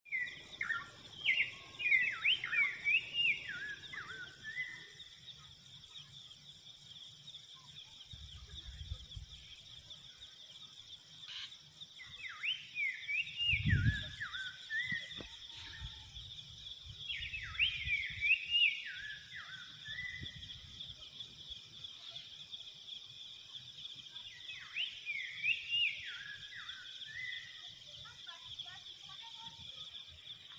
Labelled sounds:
Spotted Palm Thrush (Cichladusa guttata)
- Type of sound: imitation, song
- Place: Mandegee farm, oloitoktok, Kenya
- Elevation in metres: 1500
- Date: 2020-09-20 18:48
- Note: bird mimicking raptors